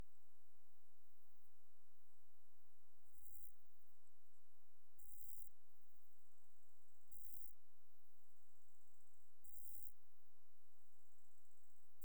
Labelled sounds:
Iberian Field Grasshopper (Chorthippus jacobsi)
- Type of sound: calling song
- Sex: male
- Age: adult
- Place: (Aragon - Huesca); ca. 1.5 km W of Linas de Broto, 9-VIII-2020 – loc 1, Spain
- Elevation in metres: 1355
- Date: 2020-08-09 12:08